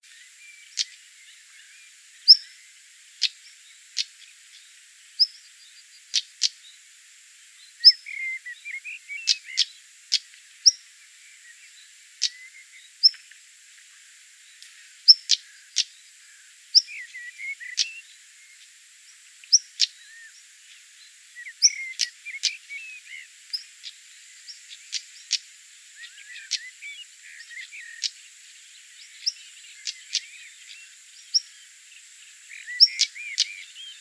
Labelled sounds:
European Stonechat (Saxicola rubicola)
- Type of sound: alarm call
- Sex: male
- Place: Kerzers FR, Switzerland
- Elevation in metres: 440
- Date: 2014-06-28 19:00